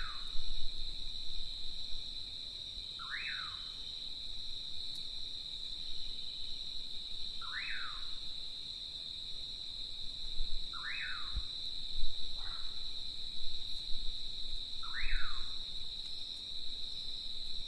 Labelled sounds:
Pauraque (Nyctidromus albicollis)
- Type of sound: song